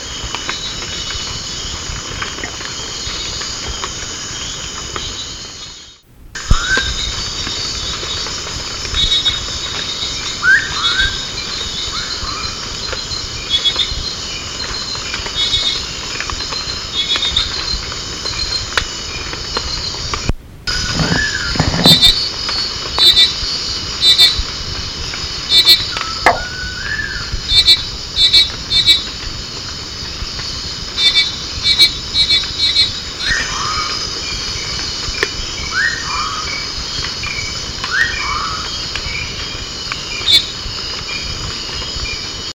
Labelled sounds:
Choco Poorwill (Nyctiphrynus rosenbergi)